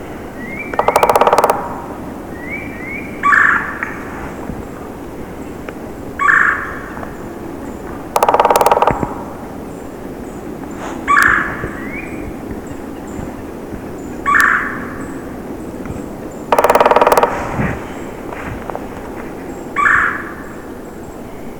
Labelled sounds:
Red-bellied Woodpecker (Melanerpes carolinus)
- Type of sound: drumming
- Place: Michigan, Oakwoods Metropark, United States
- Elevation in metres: 185
- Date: 2007-02-09